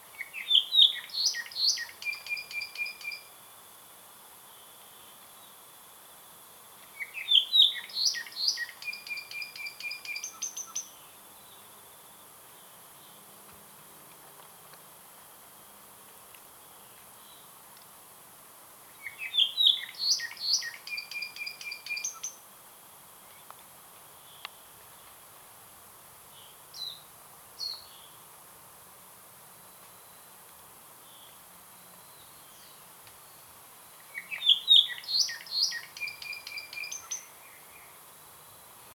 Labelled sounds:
Apapane (Himatione sanguinea)
- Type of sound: song